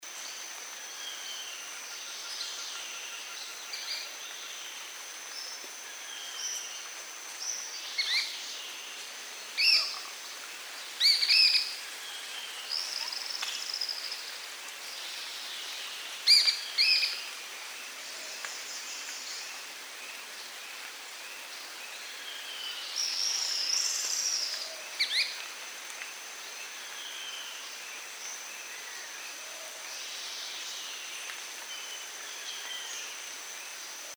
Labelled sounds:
Cliff Flycatcher (Hirundinea ferruginea)
- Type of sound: call
- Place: Tunnel in Cordillera Escalera, San Martin, Peru
- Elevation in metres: 1100
- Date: 2013-07-05 08:30
- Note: Natural vocalizations from a small group (3-4 birds) perched about 7m up in Cecropia in secondary forest beside road on E side of tunnel